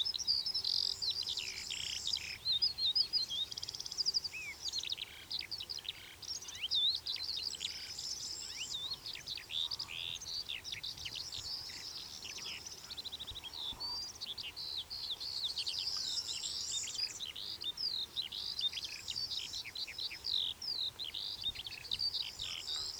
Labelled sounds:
Eurasian Skylark (Alauda arvensis)
- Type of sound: song